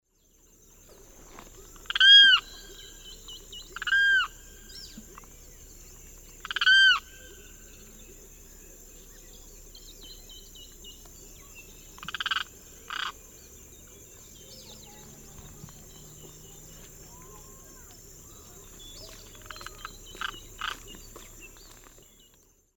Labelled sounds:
Limpkin (Aramus guarauna)
- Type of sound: call, subsong
- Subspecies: guarauna
- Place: Manabí: La Segua marsh (Chone lakes), Ecuador
- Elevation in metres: 20
- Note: Moore et al. 2013: Bird Sounds of Ecuador DVD At dusk. Edited